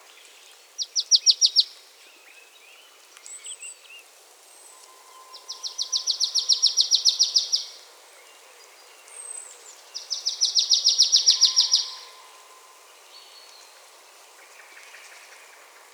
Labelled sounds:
Marsh Tit (Poecile palustris)
- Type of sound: song
- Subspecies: palustris
- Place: Włodawa (near Wlodawa), włodawski, lubelskie, Poland
- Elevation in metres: 170
- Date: 2019-03-20 09:00